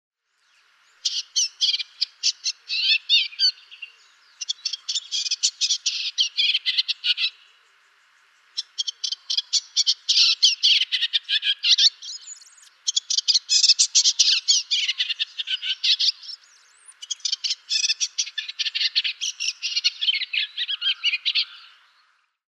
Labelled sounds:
Eastern Olivaceous Warbler (Iduna pallida)
- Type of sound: song
- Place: Simbo resort, Lake Langano, Ethiopia
- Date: 2015-12-08 8:00